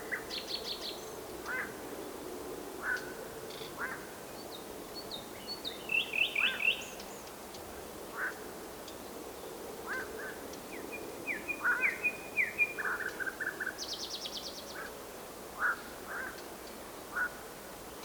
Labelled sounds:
Common Nightingale (Luscinia megarhynchos)
- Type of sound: song